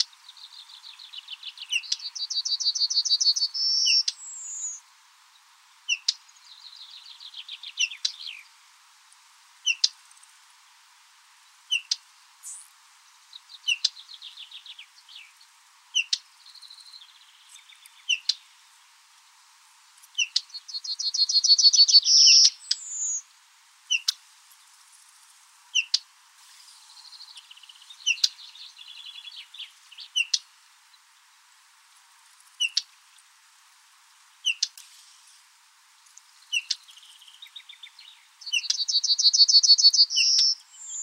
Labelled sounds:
Whinchat (Saxicola rubetra)
- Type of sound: call